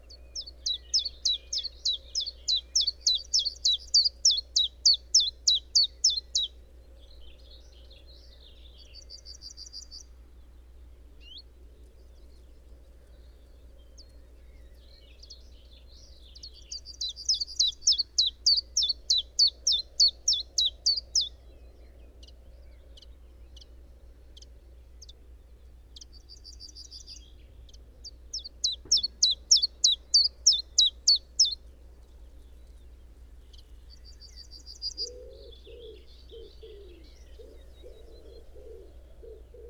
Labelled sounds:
Common Chiffchaff (Phylloscopus collybita)
- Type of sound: song